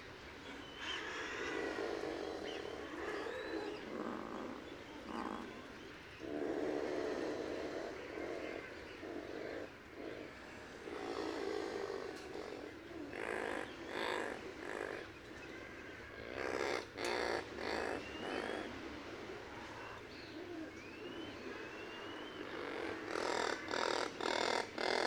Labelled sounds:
Razorbill (Alca torda)
- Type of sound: call